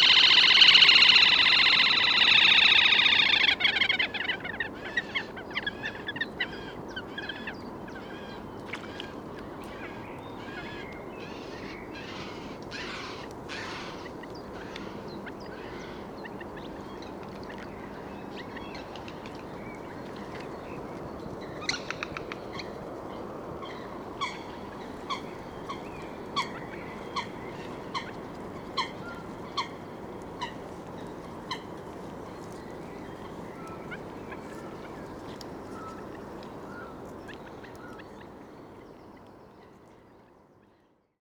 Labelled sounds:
Little Grebe (Tachybaptus ruficollis)
- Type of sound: song